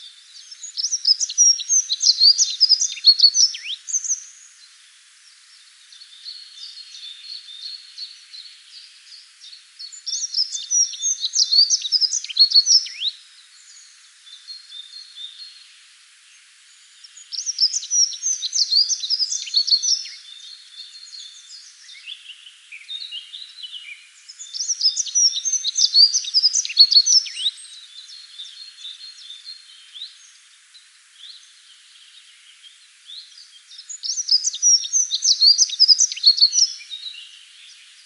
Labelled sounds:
Dunnock (Prunella modularis)
- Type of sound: song